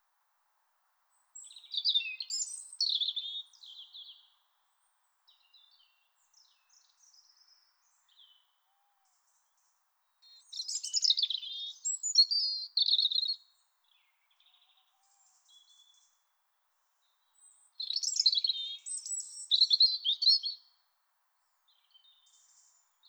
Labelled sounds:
European Robin (Erithacus rubecula)
- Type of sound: song